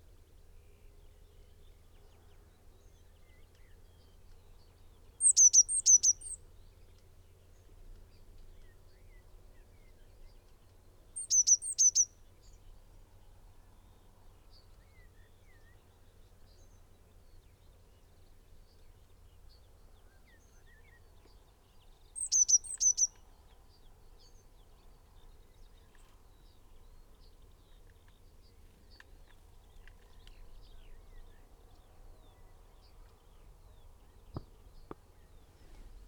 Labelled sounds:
Eurasian Blue Tit (Cyanistes caeruleus)
- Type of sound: call